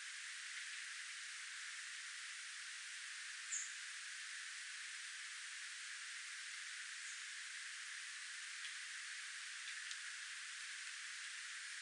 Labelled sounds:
Hawfinch (Coccothraustes coccothraustes)
- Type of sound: call
- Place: Augsburg, Siebenbrunn-Süd north, Germany
- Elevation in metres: 500
- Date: 2016-09-11 07:30
- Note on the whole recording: "2 types of call" - in mixed forest - sound was trapped -- at 0:00+0:50-3:16